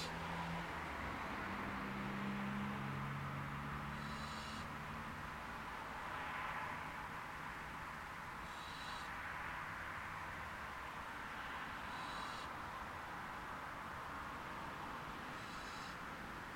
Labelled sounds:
Western Barn Owl (Tyto alba)